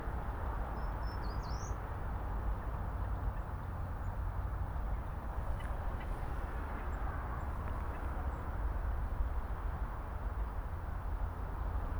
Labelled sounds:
Short-toed Treecreeper (Certhia brachydactyla)
- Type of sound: song
- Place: Pergine Valsugana, Provincia di Trento, Trentino-Alto Adige, Italy
- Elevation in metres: 460
- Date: 2017-02-26 11:50